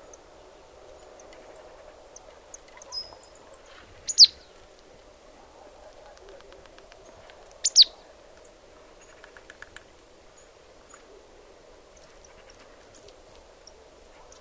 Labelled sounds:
Marsh Tit (Poecile palustris)
- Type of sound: call